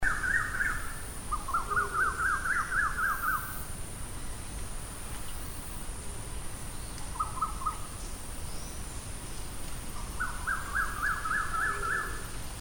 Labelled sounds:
Asian Koel (Eudynamys scolopaceus)
- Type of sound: call
- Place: Mantanani Resort, Pulau Mantanani Besar, Sabah, Borneo, Malaysia
- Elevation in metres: 0
- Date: 2009-03-30 07:35
- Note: Along trail through coconut plantation near Mantanani Resort